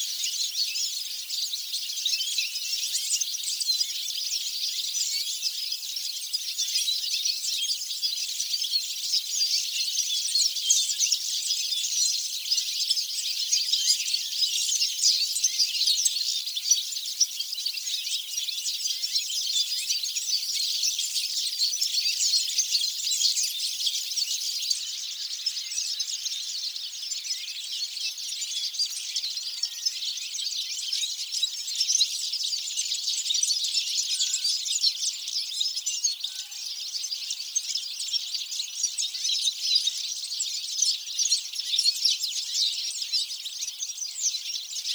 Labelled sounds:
European Goldfinch (Carduelis carduelis)